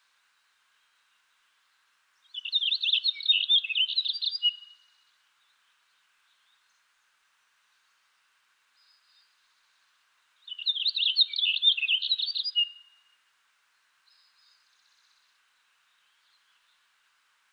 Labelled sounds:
Cassin's Finch (Haemorhous cassinii)
- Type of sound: song